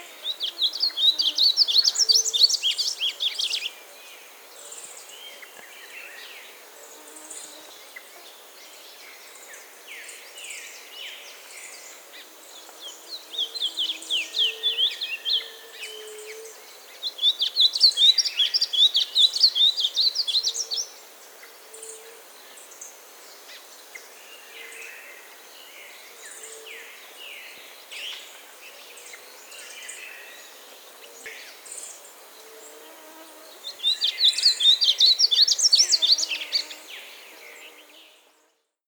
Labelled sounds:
Grey Seedeater (Sporophila intermedia)
- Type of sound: song
- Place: Mana Dulce, Cundinamarca, Colombia
- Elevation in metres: 380
- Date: 2020-04-15 07:00
- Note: same ind. as XC557242